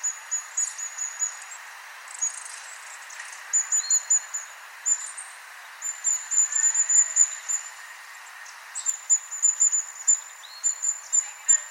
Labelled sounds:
Common Firecrest (Regulus ignicapilla)
- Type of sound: call